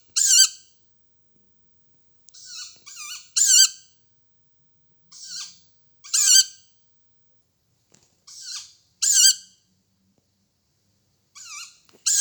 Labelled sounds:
Tawny Owl (Strix aluco)